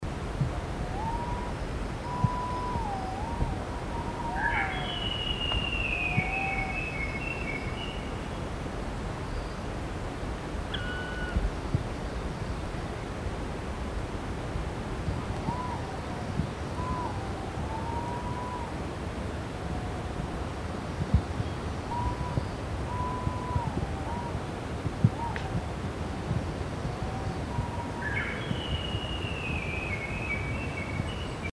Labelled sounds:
White-bellied Green Pigeon (Treron sieboldii)
- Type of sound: song
- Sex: male
- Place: Yuzhno-Kurilsk, Russian Federation
- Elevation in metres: 80
- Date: 2013-07-21 13:30